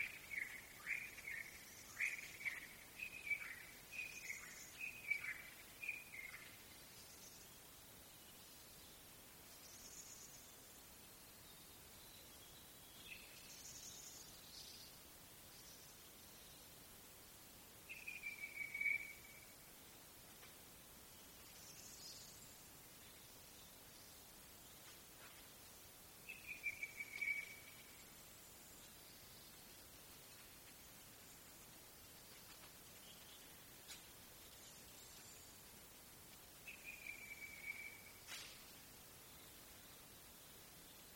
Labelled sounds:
Rusty-breasted Wren-Babbler (Gypsophila rufipectus)